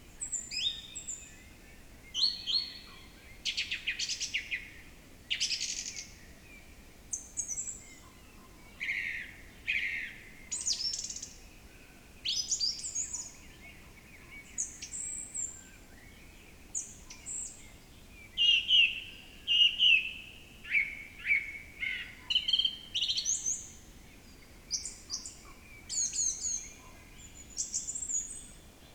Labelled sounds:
Song Thrush (Turdus philomelos)
- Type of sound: song